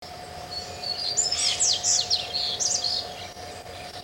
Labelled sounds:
Double-collared Seedeater (Sporophila caerulescens)
- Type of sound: song
- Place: Balneário Santo Antônio, Laranjal, Pelotas, Rio Grande do Sul, Brazil
- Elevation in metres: 10
- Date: 2005-12-23 06:41